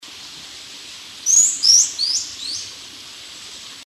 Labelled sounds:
Hook-billed Hermit (Glaucis dohrnii)
- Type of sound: flight call
- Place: CEPLAC Una, Una, Bahia, Brazil
- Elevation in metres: 80
- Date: 2008-06-19 13:30
- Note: DCB 620-9